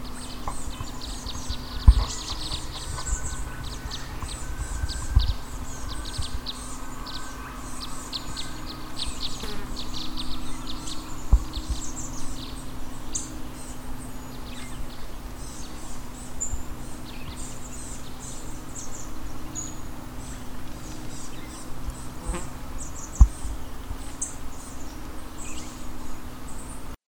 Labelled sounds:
Pacific-slope Flycatcher (Empidonax difficilis)